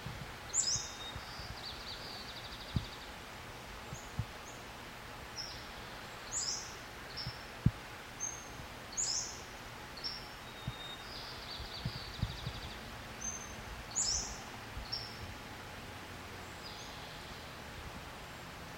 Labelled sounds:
Pacific-slope Flycatcher (Empidonax difficilis)
- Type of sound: song